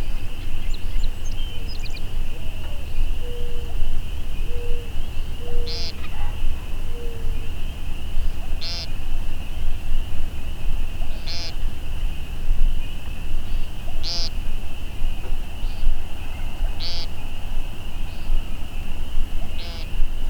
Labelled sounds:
American Woodcock (Scolopax minor)